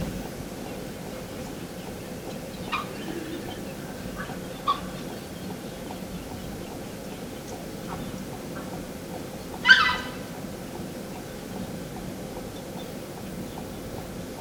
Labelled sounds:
Greater White-fronted Goose (Anser albifrons)
- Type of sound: nocturnal flight call
- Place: Brabrand, Aarhus Municipality, Central Denmark Region, Denmark
- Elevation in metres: 50
- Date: 2024-02-27 03:21
- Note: Spectral De-Noise in RX and normalized